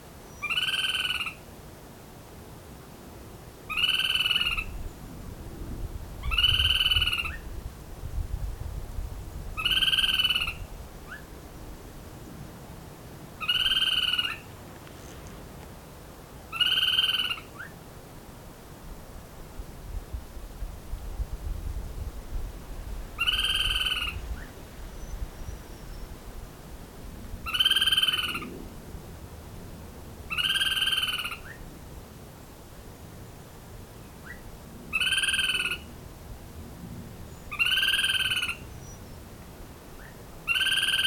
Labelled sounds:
Spillmann's Tapaculo (Scytalopus spillmanni)
- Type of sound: song